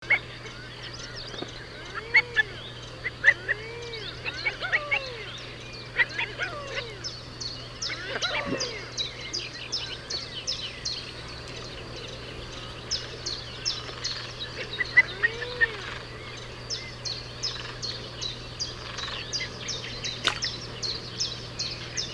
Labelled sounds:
Common Pochard (Aythya ferina)
- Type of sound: parades mâles, song
- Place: Mézières-en-Brenne, Indre, Centre, France
- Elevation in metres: 90
- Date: 2013-06-11 15:00